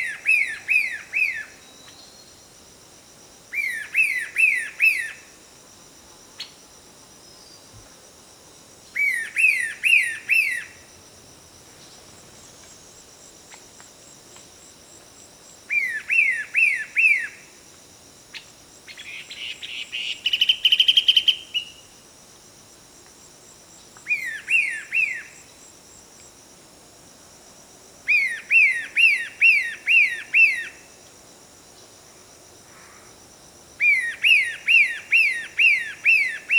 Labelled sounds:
Himalayan Cutia (Cutia nipalensis)
- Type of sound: call, song
- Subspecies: cervinicrissa
- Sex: male
- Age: adult
- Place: High Pines, Fraser's Hill, Pahang, Malaysia
- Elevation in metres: 1300
- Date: 2023-08-18 10:30